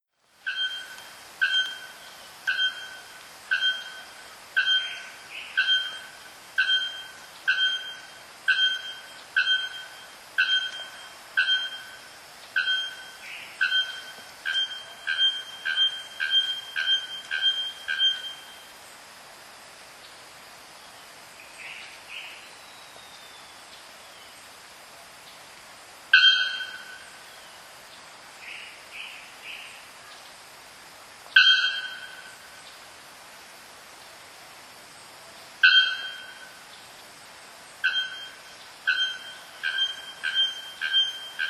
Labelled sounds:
Bare-throated Bellbird (Procnias nudicollis)
- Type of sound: song
- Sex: male
- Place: Ubatuba, State of São Paulo, Brazil
- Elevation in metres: 150
- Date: 2018-09-25 09:07
- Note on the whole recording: Indivíduo macho executando o tradicional canto sobre o dossel e sub-dossel num trecho de encosta de Mata Atlântica. A trilha leva ao Pico do Corcovado, mas a altitude do ponto de gravação estava perto dos 150 metros. Dia de sol e calor na baixada litorânea, tendo nuvens e muita neblina na parte alta da trilha (a partir dos 450 metros). Ave cantando naturalmente, sem uso de playback. Ao fundo diversas espécies típicas do trecho escuro da Mata de Encosta litorânea. Como o indivíduo não pôde ser visualizado, não há muito o que declarar sobre seu comportamento